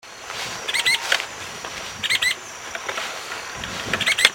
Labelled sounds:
Yellow-fronted Woodpecker (Melanerpes flavifrons)
- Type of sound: song
- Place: Goiânia, Goiás. Setor Samambaia, Clube de Roma., Brazil
- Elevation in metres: 610
- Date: 2008-08-19 09:12